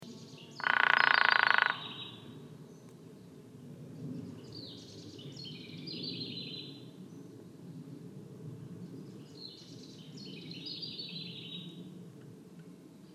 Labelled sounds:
Hairy Woodpecker (Leuconotopicus villosus)
- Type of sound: drumming
- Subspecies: leucothorectis
- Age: adult
- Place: Hannagan Meadow region, Greenlee County, Arizona, United States
- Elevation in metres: 2700
- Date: 2019-05-30 07:26
- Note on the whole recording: Hairy seen to fly out of and then back into (during the break 0:03 to 0:50) the area where an unseen bird was drumming, and it is fast like Hairy; 30 blank seconds at the end of the original suggests the bird stopped; about 63 drums; f.k.a. L. v. orius